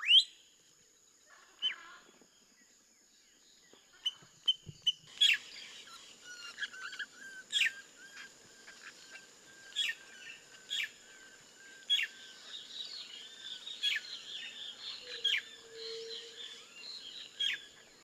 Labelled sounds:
Yellow-rumped Cacique (Cacicus cela)